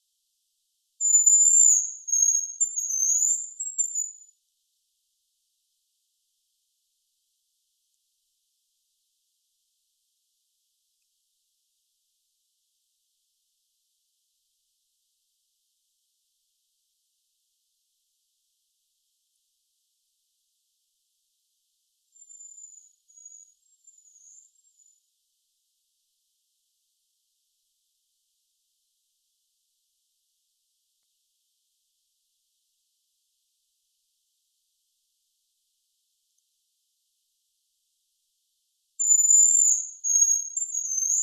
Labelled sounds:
Hazel Grouse (Tetrastes bonasia)
- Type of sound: song